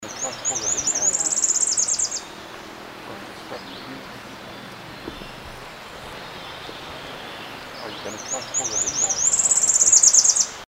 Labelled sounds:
Tropical Parula (Setophaga pitiayumi)
- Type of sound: song
- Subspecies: inornata
- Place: Estación Biológica Las Cruces, San Vito de Coto Brus, Puntarenas, Costa Rica
- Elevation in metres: 1200
- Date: 2012-07-05
- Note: recorded from the canopy tower, bird seen well